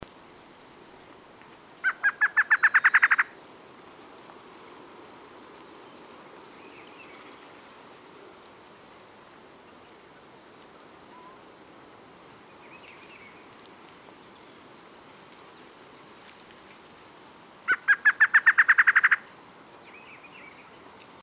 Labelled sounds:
Planalto Slaty Antshrike (Thamnophilus pelzelni)
- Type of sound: song, two different calls
- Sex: female
- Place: Chapada do Araripe. National Forest above Barbalha, Brazil
- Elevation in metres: 440
- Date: 2001-11-15 07:37